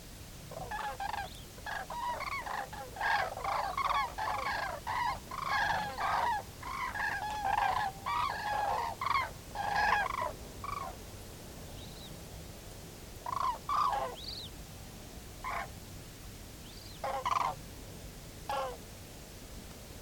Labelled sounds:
Common Crane (Grus grus)
- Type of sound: flight call, nocturnal flight call
- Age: adult, juvenile
- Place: Arrondissement de Poitiers (near Liniers), Vienne, Nouvelle-Aquitaine, France
- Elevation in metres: 130
- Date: 2021-11-11 04:00